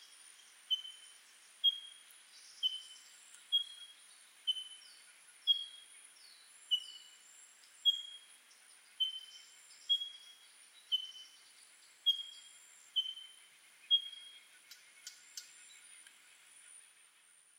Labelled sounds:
Olive Sunbird (Cyanomitra olivacea)
- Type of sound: call